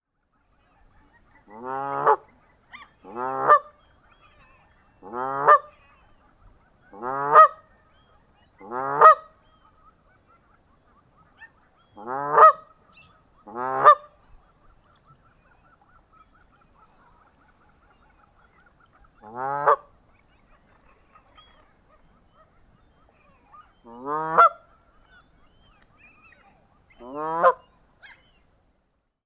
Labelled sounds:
Canada Goose (Branta canadensis)
- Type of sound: call
- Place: Lövöbådan, Västerbottens län, Sweden
- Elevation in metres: 0
- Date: 2020-05-08 06:00